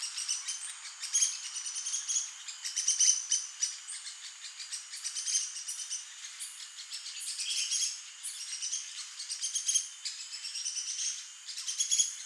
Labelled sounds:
Buff-rumped Woodpecker (Meiglyptes tristis)
- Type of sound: call
- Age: adult
- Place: Lenggor, Mersing District (near Kahang), Johor, Malaysia
- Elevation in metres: 60
- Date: 2023-07-23 08:32
- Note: four birds seen foraging together